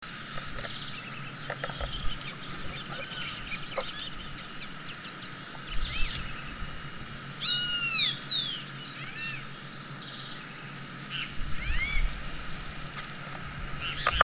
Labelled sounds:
Hooded Tanager (Nemosia pileata)
- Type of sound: song
- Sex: female, male
- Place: Piracicaba, São Paulo, Brazil
- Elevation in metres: 500
- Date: 2016-10-27 09:00
- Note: FCF1968 - Fonoteca Casa da Floresta